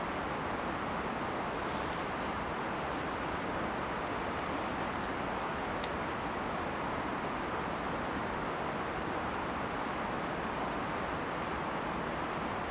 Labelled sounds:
Goldcrest (Regulus regulus)
- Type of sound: call